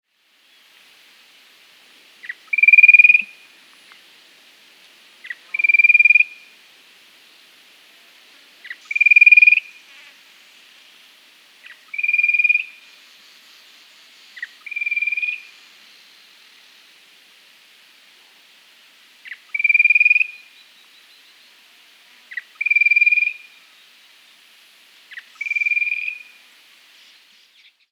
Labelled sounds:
Brubru (Nilaus afer)
- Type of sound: song
- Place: Bushwillow Estate, Vaalkop Dam Nature Reserve, near Beestekraal, North West, South Africa
- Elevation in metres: 1000
- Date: 2015-12-31 12:00
- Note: A slight variation from the previous clip